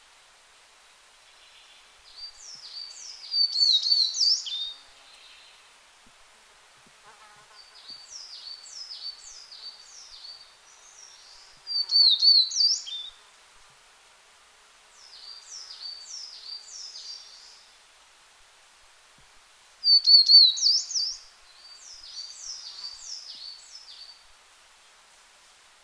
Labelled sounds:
Tristram's Bunting (Emberiza tristrami)
- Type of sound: song